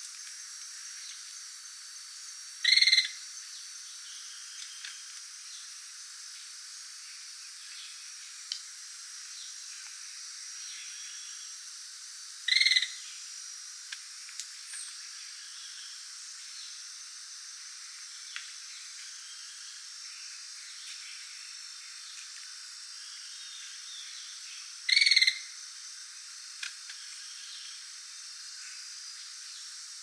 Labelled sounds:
Eye-ringed Tody-Tyrant (Hemitriccus orbitatus)
- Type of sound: call